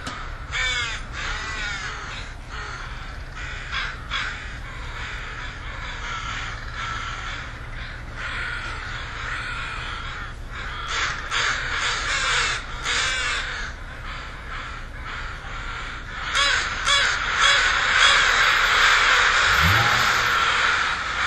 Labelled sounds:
American Crow (Corvus brachyrhynchos)
- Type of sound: call